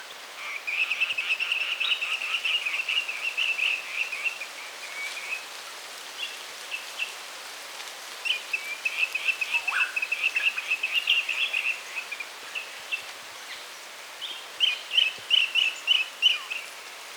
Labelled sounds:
Chestnut-headed Bee-eater (Merops leschenaulti)
- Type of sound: call
- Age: adult
- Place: Porora, India
- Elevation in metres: 50
- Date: 2023-04-30 13:56
- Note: A flock of bee-eaters were foraging in a teak-cultivated area. Windy atmosphere